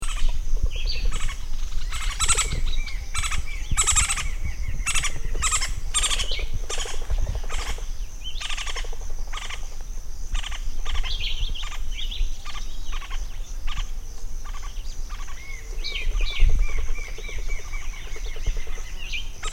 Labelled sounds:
Crimson-crested Woodpecker (Campephilus melanoleucos)
- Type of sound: flight call, song
- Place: Tocantins, Brazil
- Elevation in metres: 280
- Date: 2009-10-09 09:00